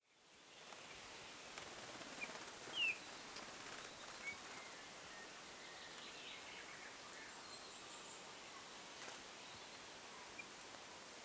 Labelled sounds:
Azores Bullfinch (Pyrrhula murina)
- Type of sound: call
- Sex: female, male
- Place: Azores, Portugal
- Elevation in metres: 650
- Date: 2015-07-04 21:00
- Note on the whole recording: 2 birds in a Cryptomeria tree, apparently eating scorce from its branches. They touch each other for 20'' at 00:37. High-pass filter (500Hz, 6dB)